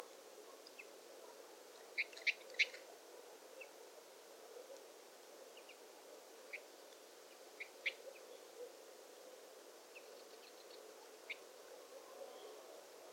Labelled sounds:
Sardinian Warbler (Curruca melanocephala)
- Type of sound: call
- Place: El Garraf (near Sitges), Barcelona, Catalunya, Spain
- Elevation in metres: 340
- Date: 2020-01-02 17:00